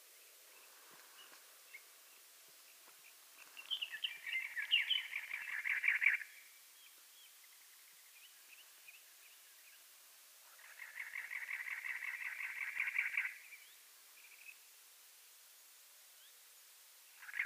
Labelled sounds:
Scott's Oriole (Icterus parisorum)